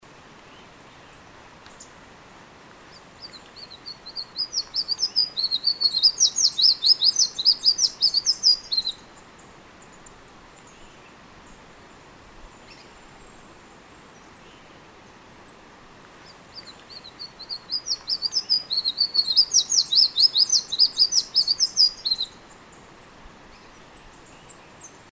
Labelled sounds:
Golden-fronted Whitestart (Myioborus ornatus)
- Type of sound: song
- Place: Planada de las Diglossas, Colombia
- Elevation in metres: 2000
- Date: 2021-12-02 11:00